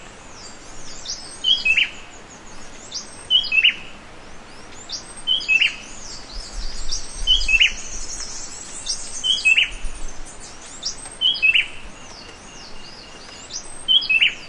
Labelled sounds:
Grey-breasted Wood Wren (Henicorhina leucophrys)
- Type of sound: song